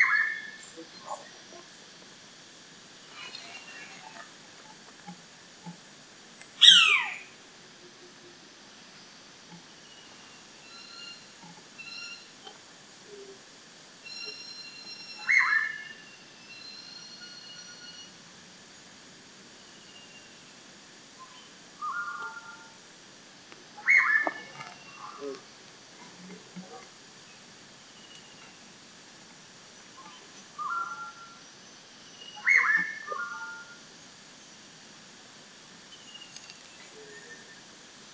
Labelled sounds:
Bar-bellied Pitta (Hydrornis elliotii)
- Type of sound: call